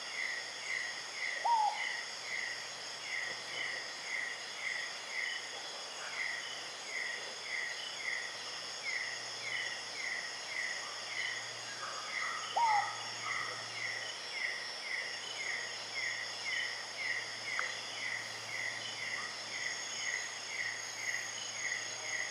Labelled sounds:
Collared Scops Owl (Otus lettia)
- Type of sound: song
- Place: Taman Negara NP (near Kuala Tahan), Pahang, Malaysia Pennisular, Malaysia
- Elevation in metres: 90
- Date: 2020-02-16 21:30
- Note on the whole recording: in the village near the river